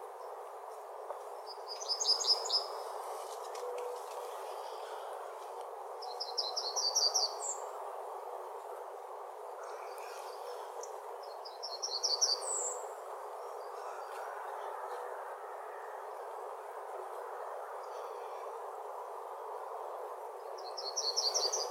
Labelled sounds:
Yellowhammer (Emberiza citrinella)